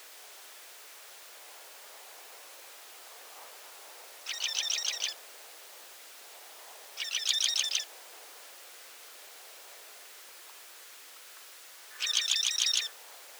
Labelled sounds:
Somali Fiscal (Lanius somalicus)
- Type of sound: song